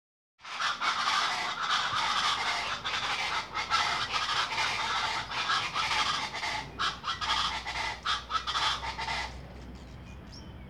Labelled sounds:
Colombian Chachalaca (Ortalis columbiana)
- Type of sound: song
- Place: RNA Arrierito Antioqueño, Anorí, Antioquia, Colombia
- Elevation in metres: 1800
- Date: 2016-09-29 17:30